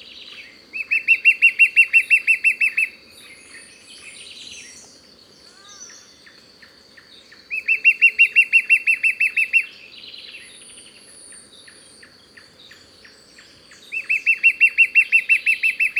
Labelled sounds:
East Amazonian Fire-eye (Pyriglena leuconota)
- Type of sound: song